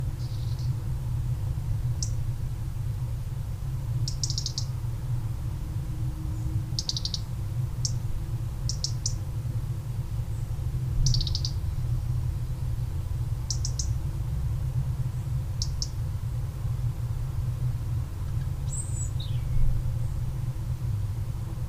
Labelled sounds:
European Robin (Erithacus rubecula)
- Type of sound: call
- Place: Roosendaal, Roosendaal, Noord-Brabant, Netherlands
- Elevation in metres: 10
- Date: 2020-11-14 17:15